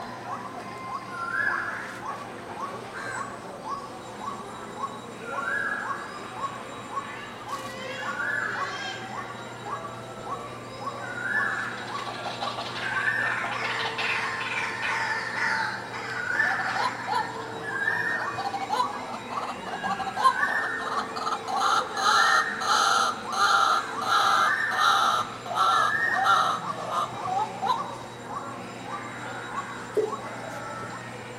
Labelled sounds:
White-breasted Waterhen (Amaurornis phoenicurus)
- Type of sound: call, song
- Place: Baranagar, North 24 Parganas, West Bengal, India
- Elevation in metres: 10
- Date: 2020-04-21 18:11